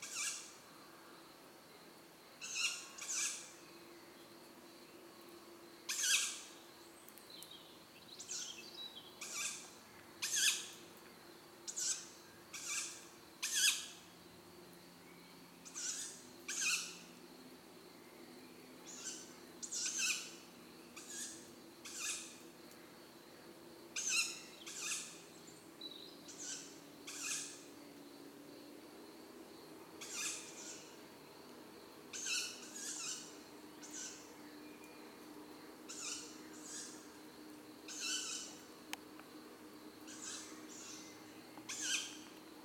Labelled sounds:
Tawny Owl (Strix aluco)
- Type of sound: begging call